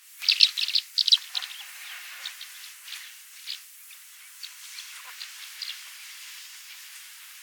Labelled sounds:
Greater Short-toed Lark (Calandrella brachydactyla)
- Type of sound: call, flight call
- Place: Hyères, Var, Provence-Alpes-Côte d'Azur, France
- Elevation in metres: 0
- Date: 2017-04-27 18:30